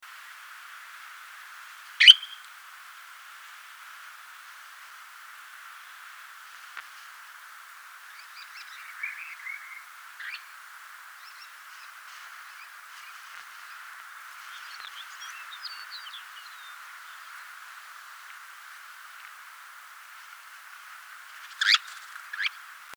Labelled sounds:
Rock Sandpiper (Calidris ptilocnemis)
- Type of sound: flight call
- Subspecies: ptilocnemis
- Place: St. Paul Island, Pribilof's, Alaska, United States
- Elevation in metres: 60
- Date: 2015-05-25 02:58